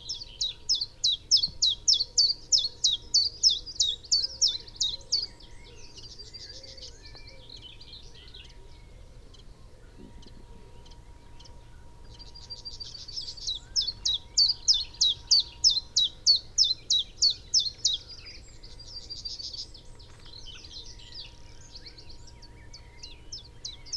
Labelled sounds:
Common Chiffchaff (Phylloscopus collybita)
- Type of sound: song